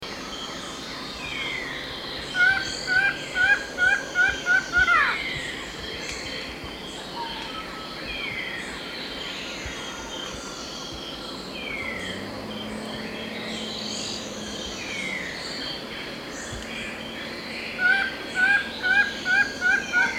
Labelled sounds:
Plain-winged Antshrike (Thamnophilus schistaceus)
- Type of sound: song
- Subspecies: schistaceus
- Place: Parauapebas, State of Pará, Brazil
- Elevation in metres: 600
- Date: 2020-10-26 06:00